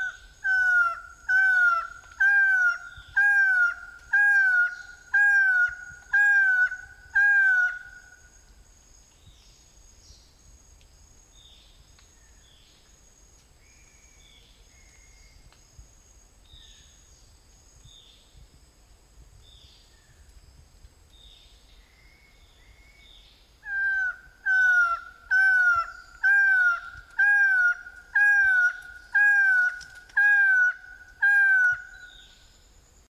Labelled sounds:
Slaty-backed Forest Falcon (Micrastur mirandollei)